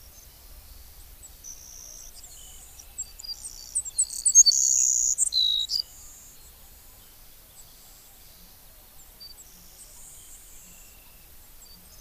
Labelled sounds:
Savannah Sparrow (Passerculus sandwichensis)
- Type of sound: song